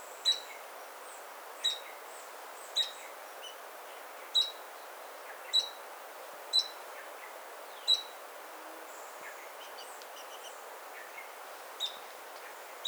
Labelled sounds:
Orange-banded Flycatcher (Nephelomyias lintoni)
- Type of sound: call